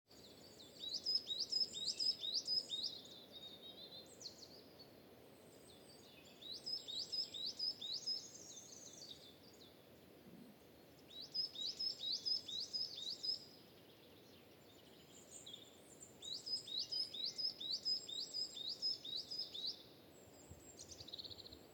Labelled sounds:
Coal Tit (Periparus ater)
- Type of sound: call, song
- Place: San Giovanni in Fiore, Province of Cosenza, Calabria, Italy
- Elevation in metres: 1700
- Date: 2023-05-19 11:42